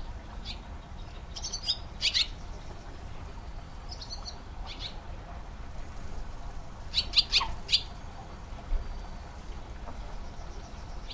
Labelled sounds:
Barn Swallow (Hirundo rustica)